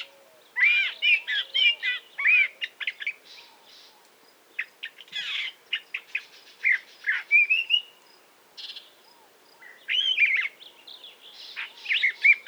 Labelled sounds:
Crissal Thrasher (Toxostoma crissale)
- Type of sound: song